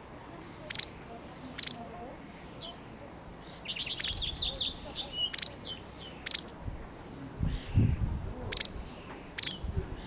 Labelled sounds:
White Wagtail (Motacilla alba)